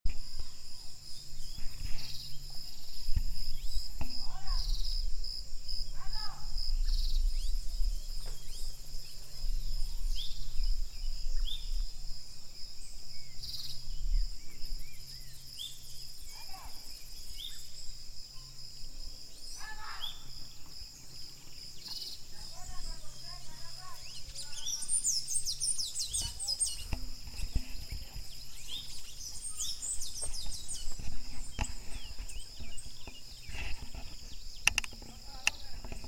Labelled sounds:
Blue-grey Tanager (Thraupis episcopus)
- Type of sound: call
- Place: San Vicente de Chucurí, Santander, Colombia
- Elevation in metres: 1600
- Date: 2015-01-23 07:00